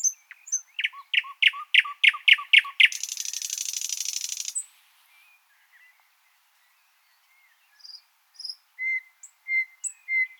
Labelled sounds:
Thrush Nightingale (Luscinia luscinia)
- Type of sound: song